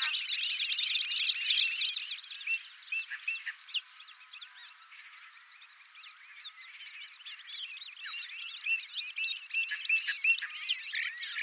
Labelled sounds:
Biscutate Swift (Streptoprocne biscutata)